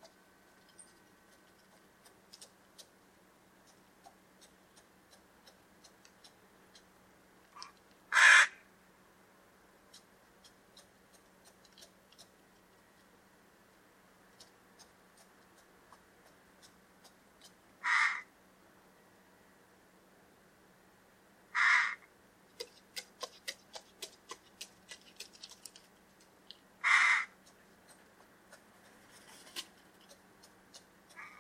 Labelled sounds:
Hooded Crow (Corvus cornix)